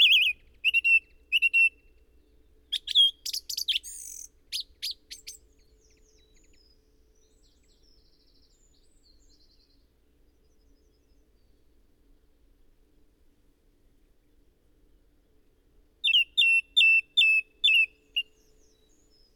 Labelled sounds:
Song Thrush (Turdus philomelos)
- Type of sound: song